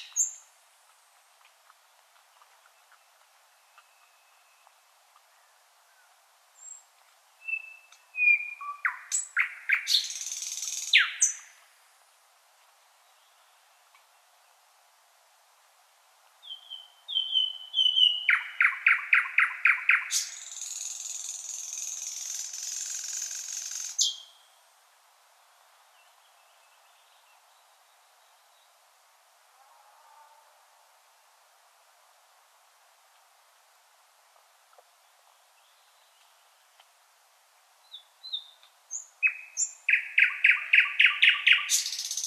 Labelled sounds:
Thrush Nightingale (Luscinia luscinia)
- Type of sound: song